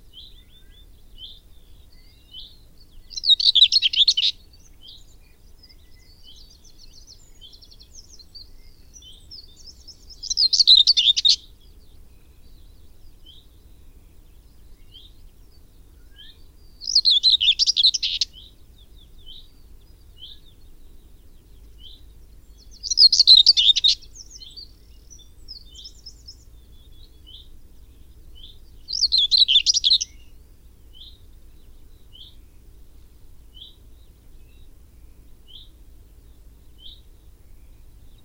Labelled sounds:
Common Whitethroat (Curruca communis)
- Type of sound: song